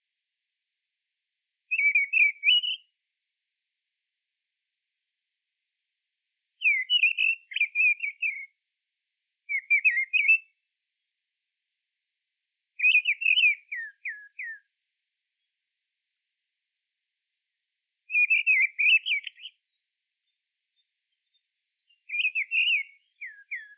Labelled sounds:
Mistle Thrush (Turdus viscivorus)
- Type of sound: song